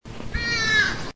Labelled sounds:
Hadada Ibis (Bostrychia hagedash)
- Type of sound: song
- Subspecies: hagedash
- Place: Kruger National Park, South Africa
- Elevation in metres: 240